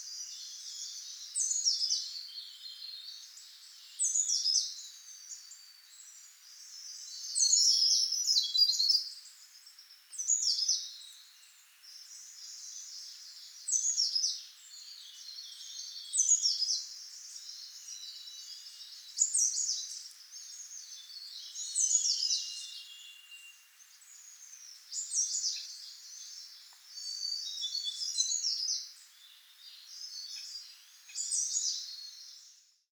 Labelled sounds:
Himalayan Shortwing (Brachypteryx cruralis)
- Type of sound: song